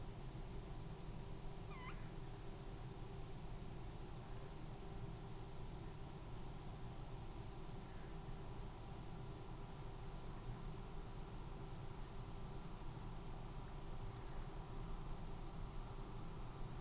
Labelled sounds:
Tawny Owl (Strix aluco)
- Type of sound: call, song
- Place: Ryedale District (near Helperthorpe), North Yorkshire, England, United Kingdom
- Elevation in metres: 70
- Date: 2020-04-29 01:24